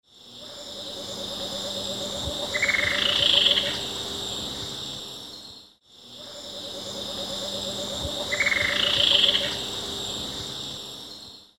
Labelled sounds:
Rusty-winged Antwren (Herpsilochmus frater)
- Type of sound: song
- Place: Pichincha: La Perla, 2 km SSE of La Concordia, Ecuador
- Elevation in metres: 245